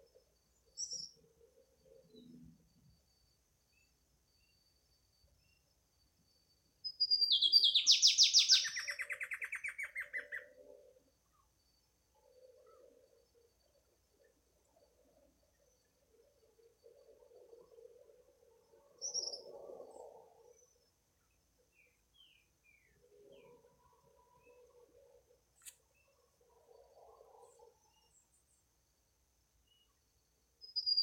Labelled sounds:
Flavescent Warbler (Myiothlypis flaveola)
- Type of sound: duet